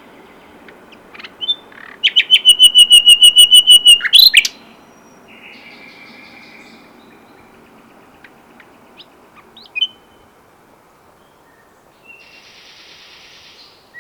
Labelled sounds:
Common Nightingale (Luscinia megarhynchos)
- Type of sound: song